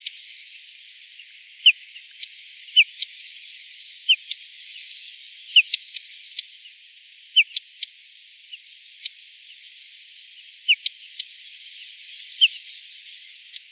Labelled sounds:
Whinchat (Saxicola rubetra)
- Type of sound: call
- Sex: female
- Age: juvenile
- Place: Gmina Białowieża (near Białowieża), hajnowski, podlaskie, Poland
- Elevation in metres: 170
- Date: 2016-07-18 11:00